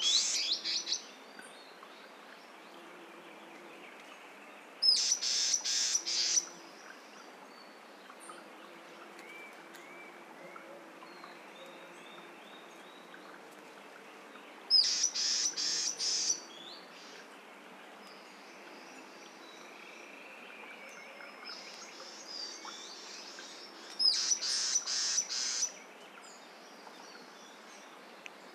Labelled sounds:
Rufous-tailed Antbird (Drymophila genei)
- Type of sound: song